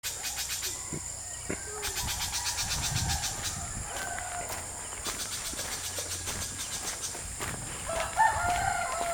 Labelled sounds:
Mountain Shrike (Lanius validirostris)
- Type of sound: alarm call
- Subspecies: tertius
- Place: Puerto Galera, Oriental Mindoro, MIMAROPA, Philippines
- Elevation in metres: 340
- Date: 2016-10-21 07:30